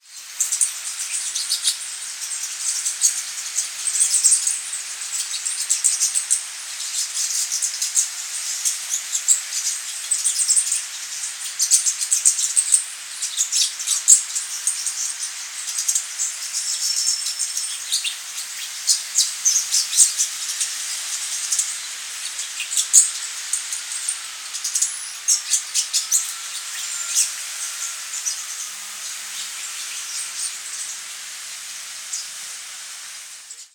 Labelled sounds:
Rosy Starling (Pastor roseus)
- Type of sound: call
- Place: Genova, Città Metropolitana di Genova, Liguria, Italy
- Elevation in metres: 10
- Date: 2021-05-29 17:19